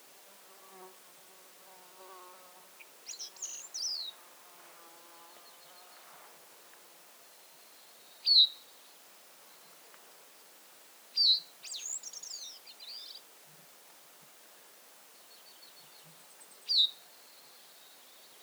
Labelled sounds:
Bicknell's Thrush (Catharus bicknelli)
- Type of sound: call